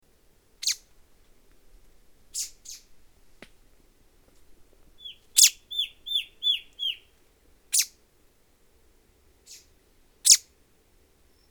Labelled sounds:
Slender Antbird (Rhopornis ardesiacus)
- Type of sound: call, song
- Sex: female, male
- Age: adult
- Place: Boa Nova, Boa Nova, Bahia, Brazil
- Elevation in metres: 800
- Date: 2020-07-12 17:00